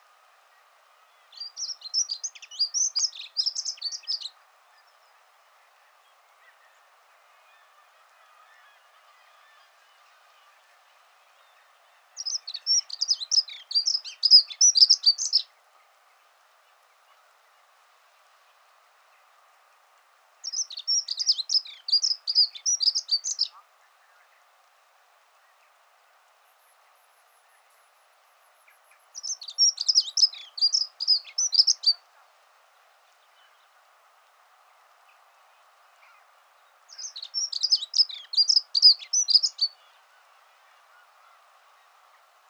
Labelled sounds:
Dunnock (Prunella modularis)
- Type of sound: song